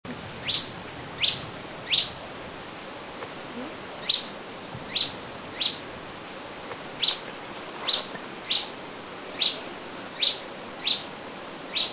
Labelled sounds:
Olivaceous Woodcreeper (Sittasomus griseicapillus)
- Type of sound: call
- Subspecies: sylviellus
- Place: Itatiaia National Park - Agulhas Negras road, Brazil
- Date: 1997-09-09
- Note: Series of single calls